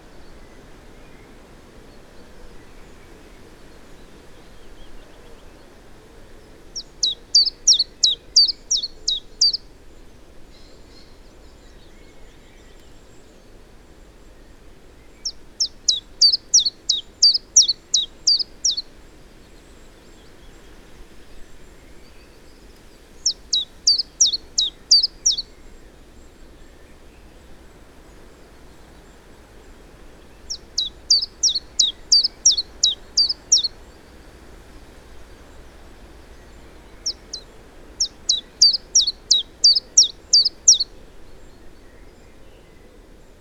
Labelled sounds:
Common Chiffchaff (Phylloscopus collybita)
- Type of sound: song